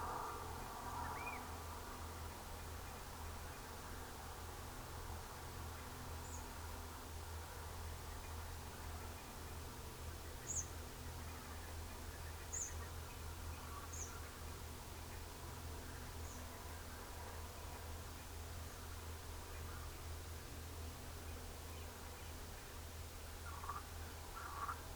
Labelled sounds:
Hawfinch (Coccothraustes coccothraustes)
- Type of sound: nocturnal flight call
- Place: Minnertsga, Waadhoeke, Friesland, Netherlands
- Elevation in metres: 0
- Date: 2022-05-05 03:30